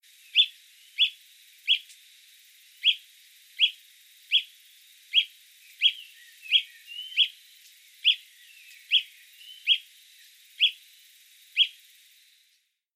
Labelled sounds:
Olive-chested Flycatcher (Myiophobus cryptoxanthus)
- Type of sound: call
- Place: Chinchipe, Zamora-Chinchipe, Ecuador
- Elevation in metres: 1000
- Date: 2015-01-09 11:00